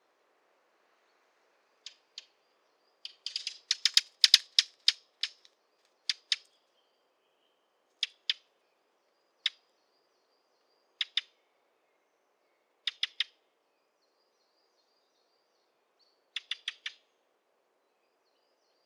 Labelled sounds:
Ring Ouzel (Turdus torquatus)
- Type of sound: alarm call, flight call
- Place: Bellefontaine, Jura, Bourgogne-Franche-Comté, France
- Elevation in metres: 1300
- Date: 2021-04-19 06:30